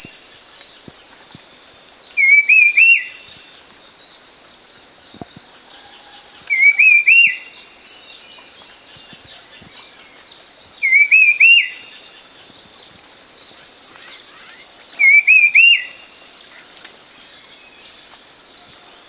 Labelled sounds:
Sulawesi Babbler (Pellorneum celebense)
- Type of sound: song
- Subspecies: rufofuscum
- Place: North Lore, Poso, Central Sulawesi, Indonesia
- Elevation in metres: 1100
- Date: 2013-09-17 06:10